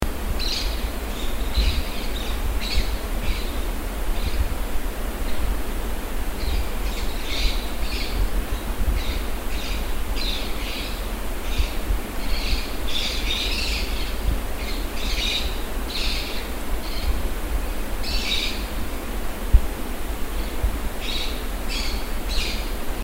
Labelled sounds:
Maroon-bellied Parakeet (Pyrrhura frontalis)
- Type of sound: flight call
- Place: Monte Alegre, Telêmaco Borba, Paraná, Brazil
- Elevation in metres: 850
- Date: 2011-07-22 07:00
- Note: FNJV 29618 - Casa da Floresta